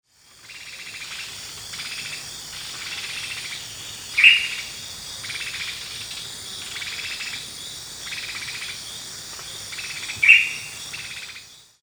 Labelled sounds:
Black-faced Antthrush (Formicarius analis)
- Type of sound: call
- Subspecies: zamorae
- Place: Orellana: Laguna Añangu ('Napo Wildlife Center'), s-bank Río Napo, Ecuador
- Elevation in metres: 230
- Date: 1995-01-10 16:00